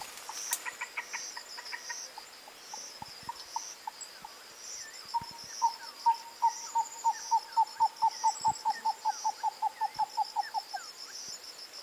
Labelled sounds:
Lesser Coucal (Centropus bengalensis)
- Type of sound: song
- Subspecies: sarasinorum
- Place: Assalaino, Lautem, East Timor
- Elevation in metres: 480
- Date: 2013-04-14 17:30